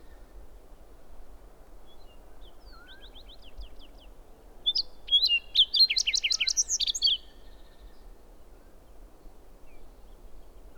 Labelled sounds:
Thick-billed Fox Sparrow (Passerella megarhyncha)
- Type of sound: song